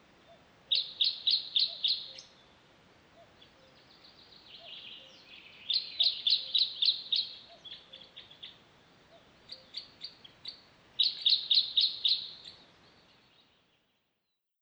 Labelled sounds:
Red Crossbill (Loxia curvirostra)